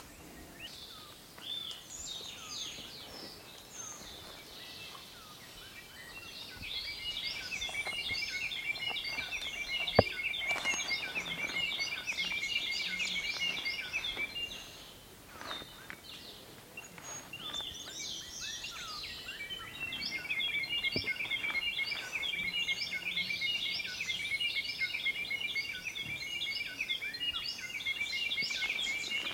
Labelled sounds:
Rufous Wren (Cinnycerthia unirufa)
- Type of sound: song
- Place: Cundinamarca, Guasca, Reserva Forestal Río Blanco, Finca Carpatos, Palacio, Colombia
- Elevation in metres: 3000
- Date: 2016-08-11 06:00